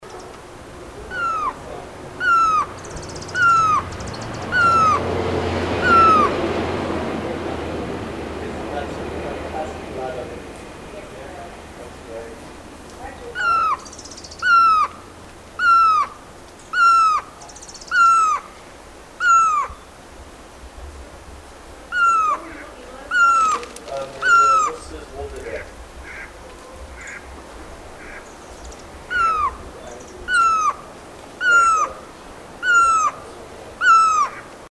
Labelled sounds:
Great Barbet (Psilopogon virens)
- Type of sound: song
- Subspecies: magnifica
- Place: Lamperi Royal Botanical Park, Bhutan
- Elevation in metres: 2800
- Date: 2012-11-06 14:00
- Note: This bird was sitting up in perfect light above a stand of Rhododendron just down the road from the botanical garden